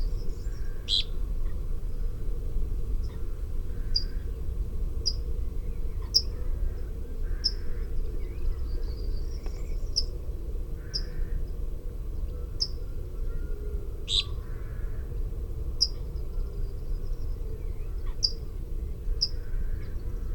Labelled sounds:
Corn Bunting (Emberiza calandra)
- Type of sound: call